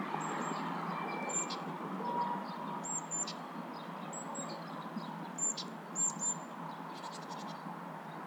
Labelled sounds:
Great Tit (Parus major)
- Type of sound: call
- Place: Bobingen / Schwettinger -in Bayern, Germany
- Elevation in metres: 516
- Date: 2022-02-22